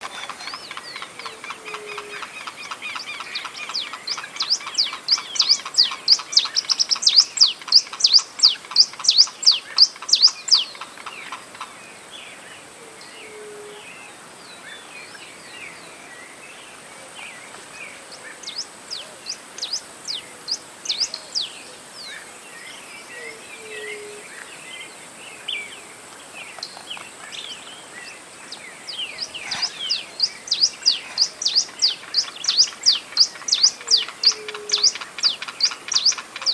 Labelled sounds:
Black-and-rufous Warbling Finch (Poospiza nigrorufa)
- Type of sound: song
- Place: Parque Estadual do Esphinillo Barra do Quaraí, Brazil
- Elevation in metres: 70
- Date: 2021-11-04 16:56